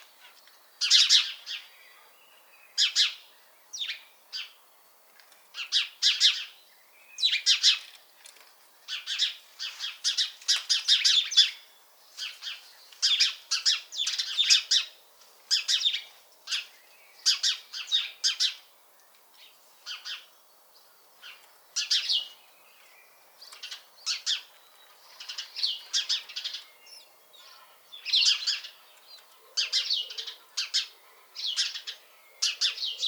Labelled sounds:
House Sparrow (Passer domesticus)
- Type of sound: song